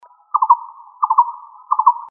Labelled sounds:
Blue-throated Barbet (Psilopogon asiaticus)
- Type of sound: song
- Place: Yingjiang, Dehong, Yunnan, China
- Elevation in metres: 700
- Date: 2019-05-10 08:00